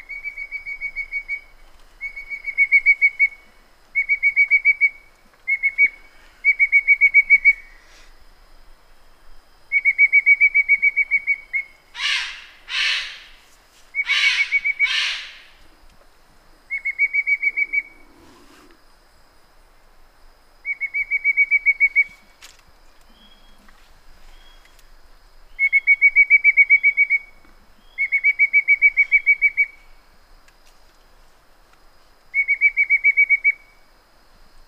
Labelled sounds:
Ashy Robin (Heteromyias albispecularis)
- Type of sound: song